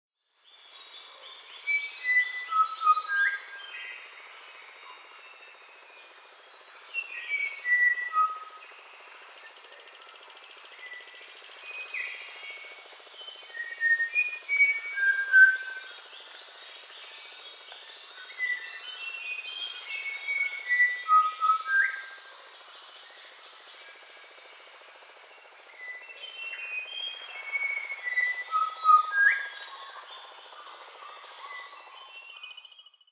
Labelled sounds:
Grey Whistler (Pachycephala simplex)
- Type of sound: song
- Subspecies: griseiceps
- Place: near Marandan Weser, Batanta, Indonesia
- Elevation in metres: 30
- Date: 2019-08-24 08:00